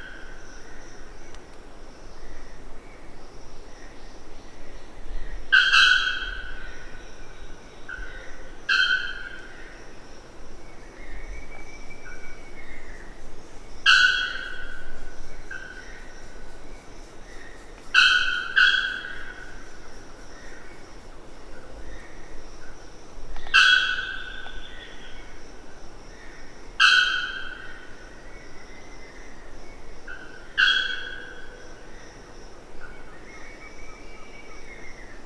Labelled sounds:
Bare-throated Bellbird (Procnias nudicollis)
- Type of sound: song